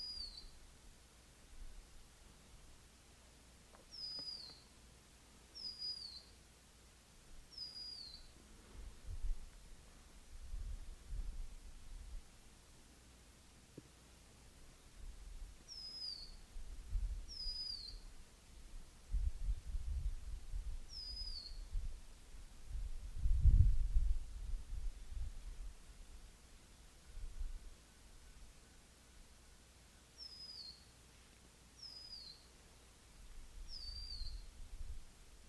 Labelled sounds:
Band-winged Nightjar (Systellura longirostris)